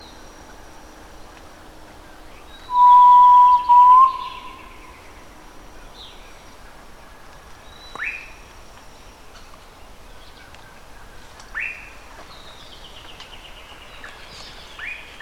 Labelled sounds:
Red-legged Tinamou (Crypturellus erythropus)
- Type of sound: ID certainty 100%. (Archiv. tape 176 side A track 16 seq. D)
- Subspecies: erythropus